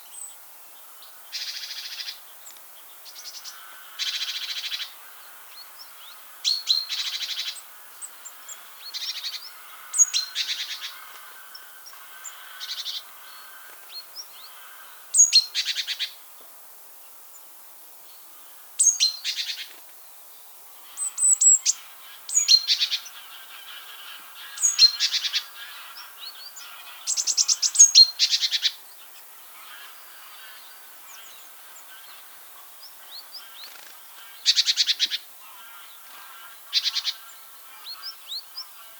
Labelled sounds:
Great Tit (Parus major)
- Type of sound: call
- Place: Dorfende Stoffen (near Lengenfeld), Oberbayern, Bayern, Germany
- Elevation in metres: 650
- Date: 2022-01-18 10:28